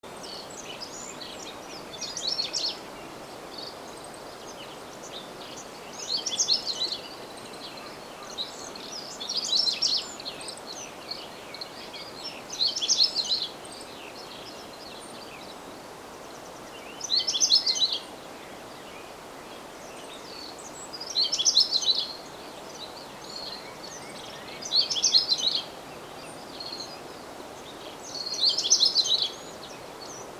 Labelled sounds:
Long-tailed Rosefinch (Carpodacus sibiricus)
- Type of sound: song
- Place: Mikhaylovskiy rayon, Primorskiy kray, Russian Federation
- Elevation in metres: 260
- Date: 2015-04-28 10:00